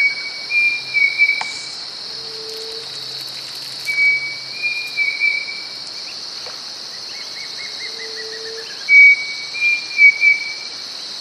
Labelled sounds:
Pavonine Cuckoo (Dromococcyx pavoninus)
- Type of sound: song